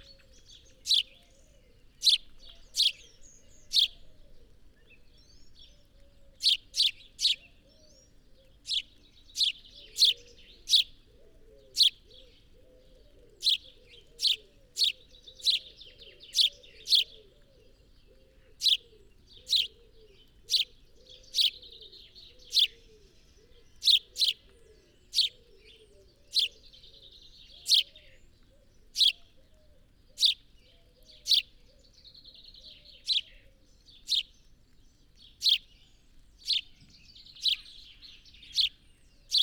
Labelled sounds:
Eurasian Tree Sparrow (Passer montanus)
- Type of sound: call